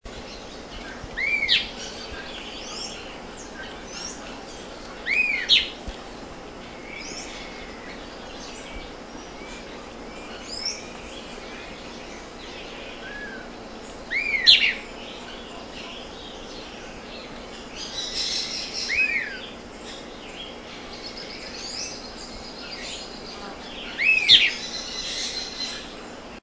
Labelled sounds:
Large Elaenia (Elaenia spectabilis)
- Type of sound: call
- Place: Serra de Baturité, Ceará, Brazil
- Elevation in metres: 780
- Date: 2006-10-30